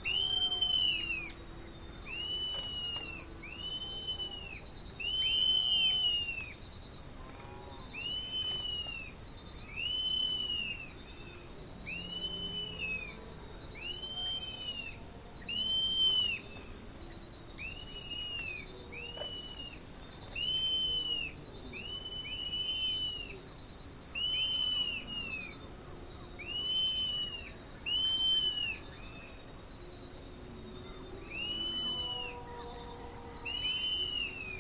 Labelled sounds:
Rusty-margined Flycatcher (Myiozetetes cayanensis)
- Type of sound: call